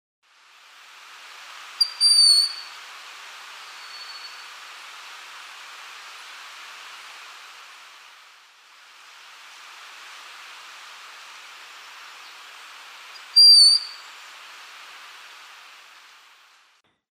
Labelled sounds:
Broad-winged Hawk (Buteo platypterus)
- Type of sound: call
- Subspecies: platypterus
- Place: Napo: 'Cabañas San Isidro', 1-2 km SW Cosanga, Ecuador
- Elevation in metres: 1700
- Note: Moore et al. 2013: Bird Sounds of Ecuador DVD From perch in response to a vocalizing territory neighbor (same birds as next cut). Interval greatly shortened